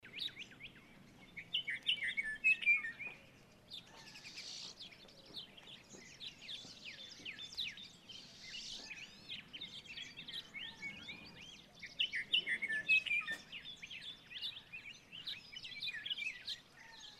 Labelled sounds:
Scott's Oriole (Icterus parisorum)
- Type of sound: call, song
- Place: Portal, Arizona, United States
- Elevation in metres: 1400
- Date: 2009-05-02 08:47